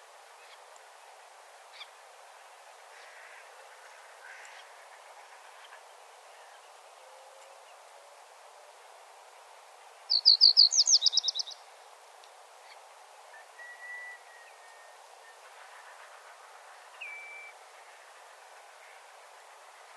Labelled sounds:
Common Reed Bunting (Emberiza schoeniclus)
- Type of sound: song